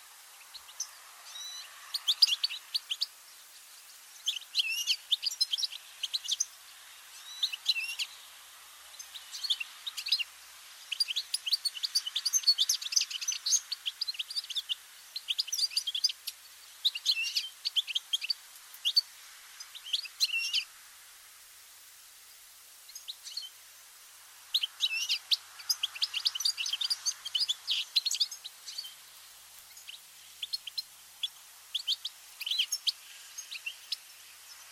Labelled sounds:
European Goldfinch (Carduelis carduelis)